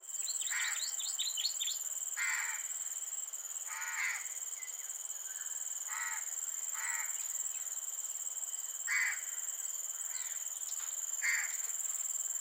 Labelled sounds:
Dusky Warbler (Phylloscopus fuscatus)
- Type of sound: song, subsong
- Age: adult
- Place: Sungei Buloh Wetland Reserve, Singapore
- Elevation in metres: 10
- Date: 2023-05-06 11:30